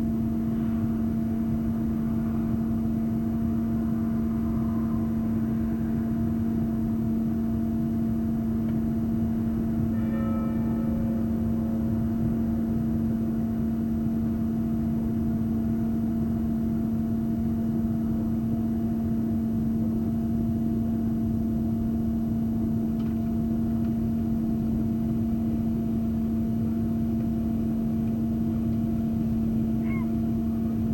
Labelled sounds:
Grey Heron (Ardea cinerea)